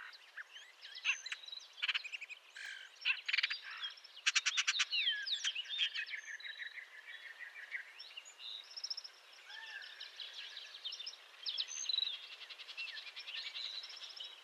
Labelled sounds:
Bullock's Oriole (Icterus bullockii)